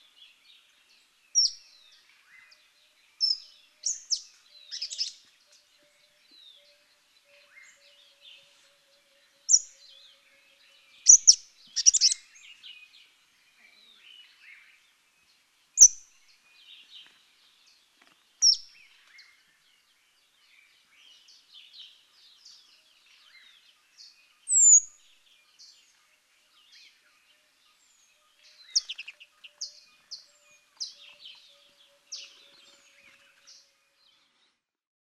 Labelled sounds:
Western Miombo Sunbird (Cinnyris gertrudis)